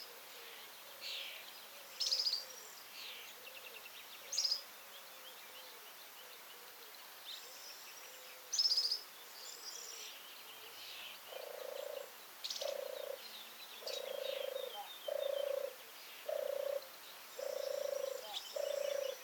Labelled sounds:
European Turtle Dove (Streptopelia turtur)
- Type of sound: song